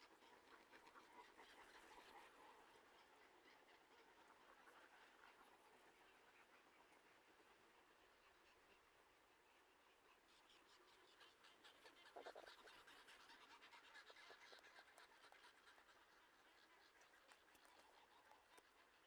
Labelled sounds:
Antarctic Petrel (Thalassoica antarctica)